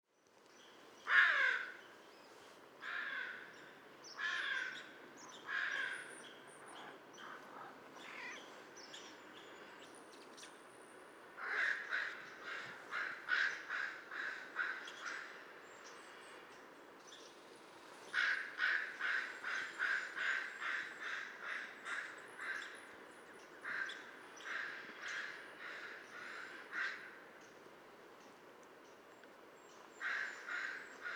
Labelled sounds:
American Crow (Corvus brachyrhynchos)
- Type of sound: call
- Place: Seward, Kenai Peninsula Borough, Alaska, United States
- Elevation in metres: 30
- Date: 2017-06-17 05:17